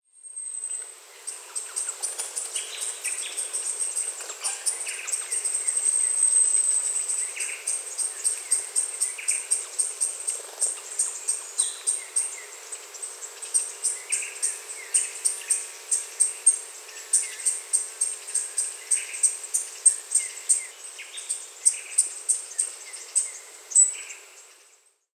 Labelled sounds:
Striated Thornbill (Acanthiza lineata)
- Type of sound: call
- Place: Mummel Gulf National Park, New South Wales, Australia
- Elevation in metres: 1200
- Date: 2020-06-25 08:30